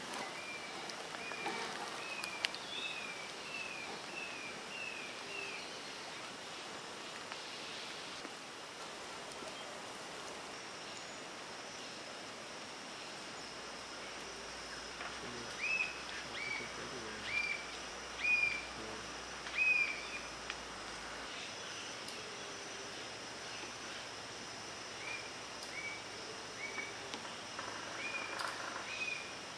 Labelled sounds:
Rufous-tailed Jacamar (Galbula ruficauda)
- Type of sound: call
- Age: adult
- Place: Fazenda São Miguel, Itajá, Goiás, Brazil
- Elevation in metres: 550
- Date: 2023-10-19 7:22
- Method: in the hand